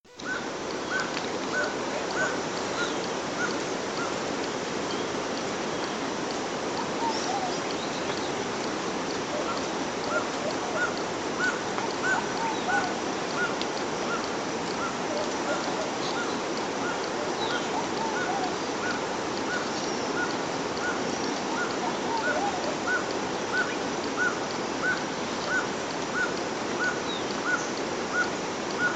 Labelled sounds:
Crimson-rumped Toucanet (Aulacorhynchus haematopygus)
- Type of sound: song
- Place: Santa María, Boyacá, Colombia
- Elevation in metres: 1600
- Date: 2016-05-14 17:25